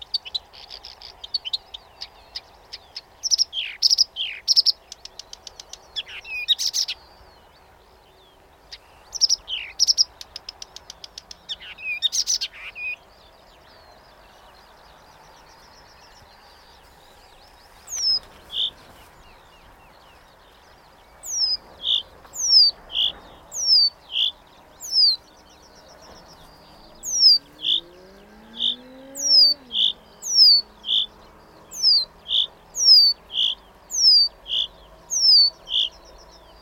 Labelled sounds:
Blyth's Reed Warbler (Acrocephalus dumetorum)
- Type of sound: song